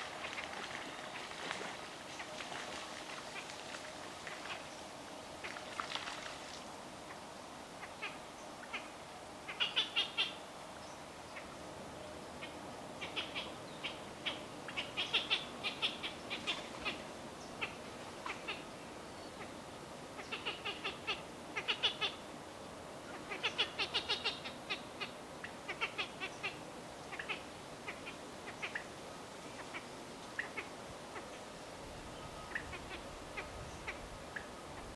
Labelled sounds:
Pied-billed Grebe (Podilymbus podiceps)
- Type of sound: call